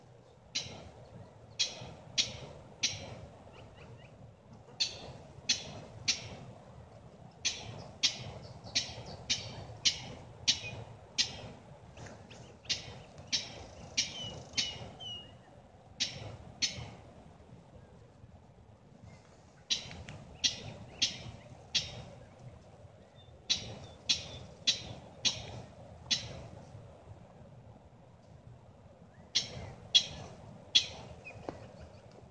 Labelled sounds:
Ridgway's Rail (Rallus obsoletus)
- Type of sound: call
- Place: Laguna Division Conservation Area, Yuma County, Arizona, United States
- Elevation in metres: 50
- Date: 2020-04-24 07:00